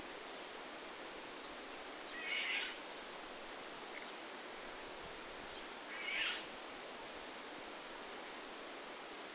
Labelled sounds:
Eurasian Golden Oriole (Oriolus oriolus)
- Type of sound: call
- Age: adult
- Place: Vega de Granada (near Chauchina), Granada, Andalusia, Spain
- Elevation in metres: 550
- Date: 2022-08-14 10:19